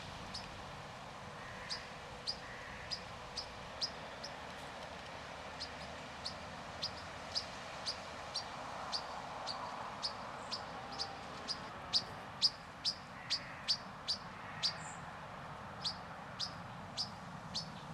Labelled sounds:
European Pied Flycatcher (Ficedula hypoleuca)
- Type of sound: call
- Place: Carolles, Manche, Normandie, France
- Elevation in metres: 60
- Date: 2021-09-07 07:00